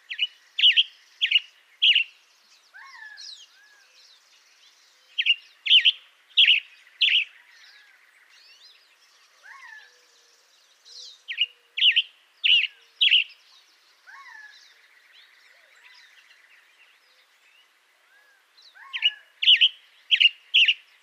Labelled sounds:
Western Tanager (Piranga ludoviciana)
- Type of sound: song